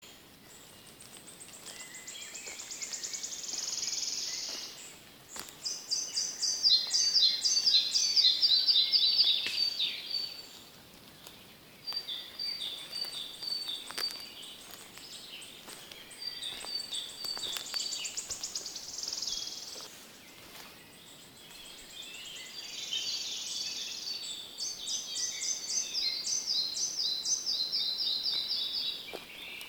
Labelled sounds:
Wood Warbler (Phylloscopus sibilatrix)
- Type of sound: song
- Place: Aziory Forest Reserve, Grodna District, Hrodna Province, Belarus
- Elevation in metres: 130
- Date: 2014-05-21 10:30